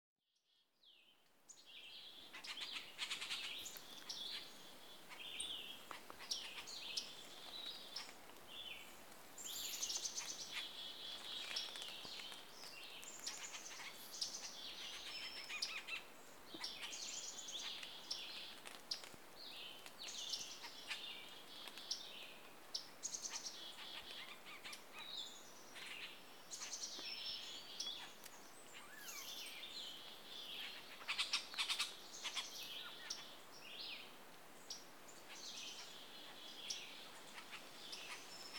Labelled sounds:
Canada Jay (Perisoreus canadensis)
- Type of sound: call
- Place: Murphy Brook to Chain Lake Stream, Economy, Colchester County, Nova Scotia, Canada
- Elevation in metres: 220
- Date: 2021-07-02 09:11